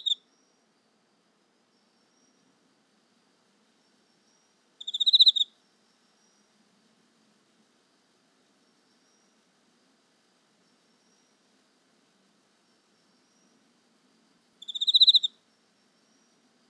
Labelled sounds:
Teleogryllus emma
- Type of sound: calling song